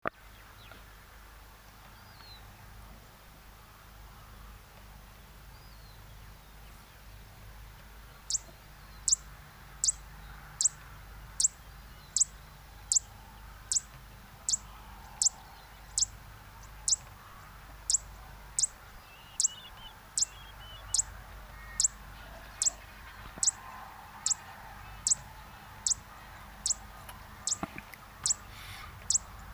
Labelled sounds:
Zitting Cisticola (Cisticola juncidis)
- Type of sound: call, flight call
- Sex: male, uncertain
- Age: adult
- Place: Waveren near Bultfontein rd, Bloemfontein, Free State, South Africa
- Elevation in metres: 1300
- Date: 2020-01-02 08:00
- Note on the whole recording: Bird start calling while perched on fence and later flew away and continue calling